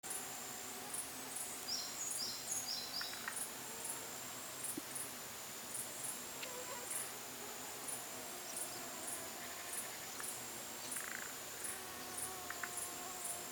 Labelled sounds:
Red-breasted Flycatcher (Ficedula parva)
- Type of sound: song
- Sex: male
- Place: Abchasia, Pizunda, Georgia
- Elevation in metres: 80
- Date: 2014-08-21 07:00